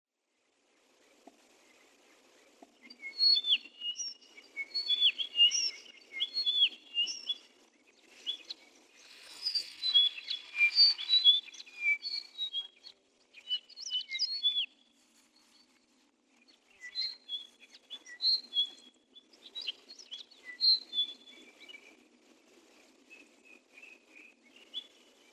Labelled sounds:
Black-lored Cisticola (Cisticola nigriloris)
- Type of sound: call, song
- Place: Luwalo-area, Ndundulu forest, Udzungwa Mts., Tanzania
- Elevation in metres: 2100
- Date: 2011-10-29 15:53